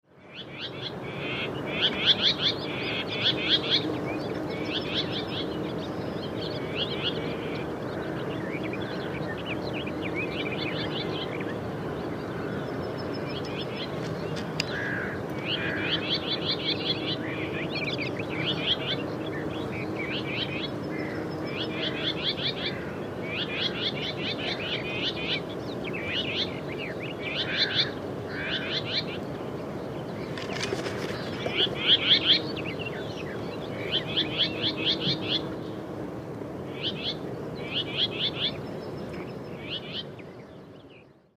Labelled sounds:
Common Whitethroat (Sylvia communis)
- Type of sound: warning call
- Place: Kirschgartshausen, Mannheim, Germany
- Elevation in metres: 97
- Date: 2011-05-14 09:40
- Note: Warning calls caused by common buzzard sitting on Whitethroats favourite song perch. Buzzard can be heard flying off..Recording equipment: Tascam HD P2, Telinga Pro7 Stereo Dat Mic